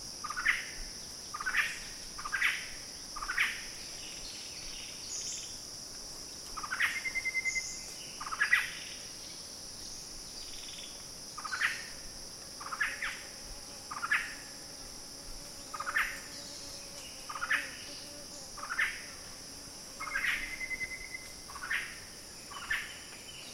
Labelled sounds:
Collared Babbler (Gampsorhynchus torquatus)
- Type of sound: call
- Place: Kaeng Krachan National Park, KM 26-29, Phetchaburi, Thailand
- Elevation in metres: 900
- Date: 2013-12-11 12:00